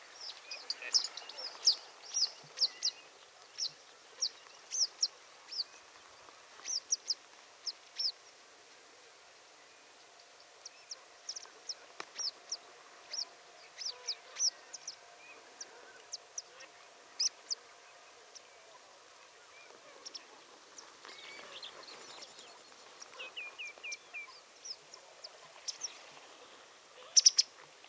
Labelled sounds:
Western Yellow Wagtail (Motacilla flava)
- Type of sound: flight call
- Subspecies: leucocephala
- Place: Tsagaan Burgaasanii Hüryee, Zereg, Khovd, Mongolia
- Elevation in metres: 1100
- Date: 2022-09-02 17:30